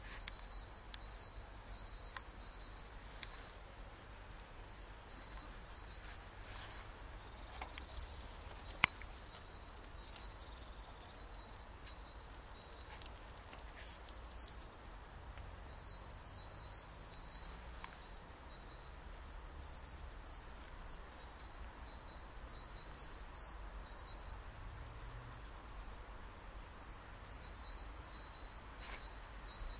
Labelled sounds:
Great Tit (Parus major)
- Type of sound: song
- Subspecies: major
- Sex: male
- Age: adult
- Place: Gmina Kęty (near Kęty), Powiat oświęcimski, Małopolskie, Poland
- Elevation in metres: 280
- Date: 2021-02-28 11:28